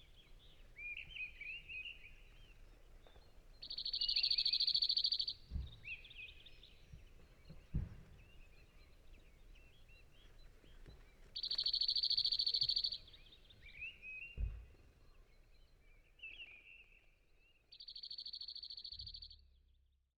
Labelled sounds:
Cirl Bunting (Emberiza cirlus)